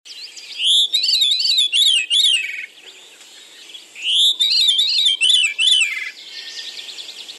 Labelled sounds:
Veery (Catharus fuscescens)
- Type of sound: song
- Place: Canada